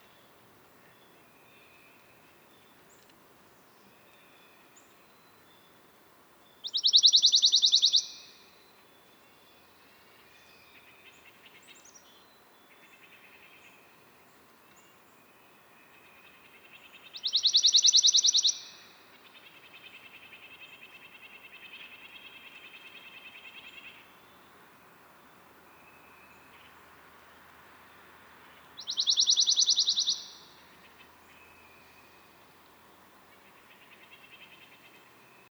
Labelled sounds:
Pine Warbler (Setophaga pinus)
- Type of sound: song